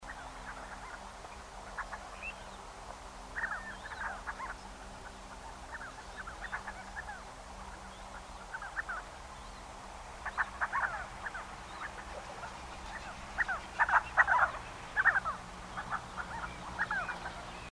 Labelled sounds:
Crowned Sandgrouse (Pterocles coronatus)
- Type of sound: flight call
- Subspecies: coronatus
- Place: Tata, Guelmim-Es Semara, Morocco
- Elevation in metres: 500
- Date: 2016-04-24 08:30
- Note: recording of mixed flocks flying by near drinking river. Total count of 171 crowned and 404 spotted sandgrouse